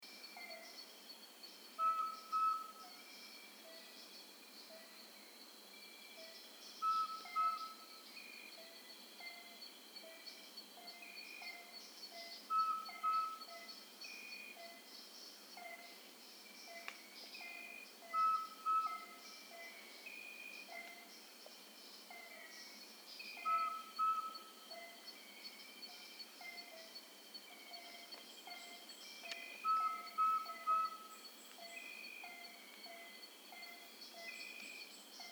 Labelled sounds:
East Brazilian Pygmy Owl (Glaucidium minutissimum)
- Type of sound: song
- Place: Reserva Biológica do Tinguá, Nova Iguaçu, RJ, Brazil
- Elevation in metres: 800
- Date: 2017-09-07 22:30